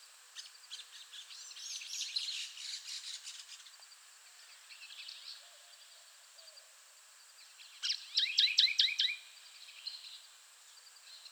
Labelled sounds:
Canyon Towhee (Melozone fusca)
- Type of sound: song